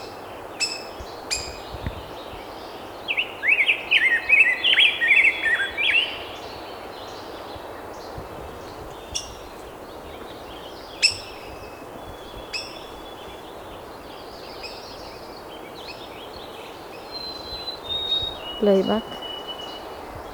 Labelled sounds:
White-throated Sparrow (Zonotrichia albicollis)
- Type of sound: song